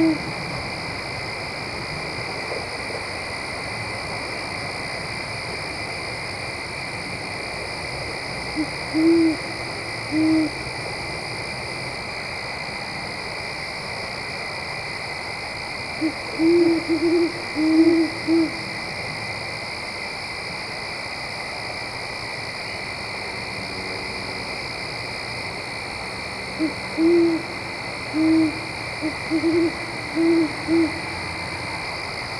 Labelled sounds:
Great Horned Owl (Bubo virginianus)
- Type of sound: call